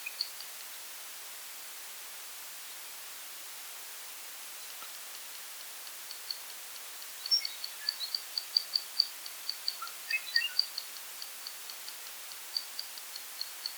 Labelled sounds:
Yellow Rail (Coturnicops noveboracensis)
- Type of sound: call